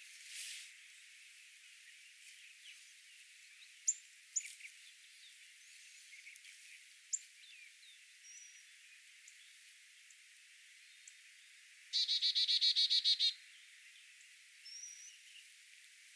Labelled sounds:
Carolina Chickadee (Poecile carolinensis)
- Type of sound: call